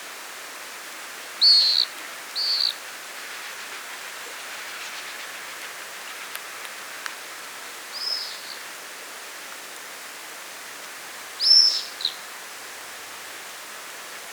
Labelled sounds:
Pallid Swift (Apus pallidus)
- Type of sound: flight call
- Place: Port-Vendres, Pyrénées-Orientales, Occitanie, France
- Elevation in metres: 50
- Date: 2018-05-20 06:30